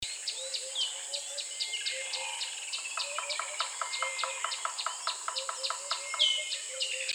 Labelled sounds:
Bearded Woodpecker (Chloropicus namaquus)
- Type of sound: drumming
- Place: Mmabolela Reserve, Limpopo, South Africa
- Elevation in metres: 750
- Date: 2014-11-28 05:40
- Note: Recorded in a dry river bed on the Limpopo river. Part of an overnight recording, this section is about 13 hours into the 17 hour recording, I was not present at the time of recording but at the homestead about 5km away